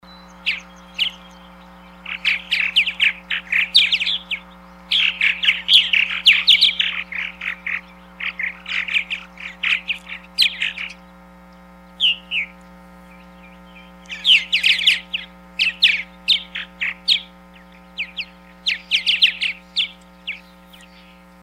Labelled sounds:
Purple Martin (Progne subis)
- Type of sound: call, song
- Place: Ninemile Cross Rd, Roane co, Tennessee, United States
- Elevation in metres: 280
- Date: 2013-05-26 10:30
- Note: Several birds at a martin colony next to the road. Hum coming from electrical wires overhead